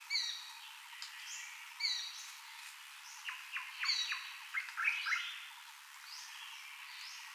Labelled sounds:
Shikra (Accipiter badius)
- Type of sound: call
- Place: Phu Wiang NP, Khon Kaen, Thailand
- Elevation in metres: 500
- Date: 2021-02-23 09:30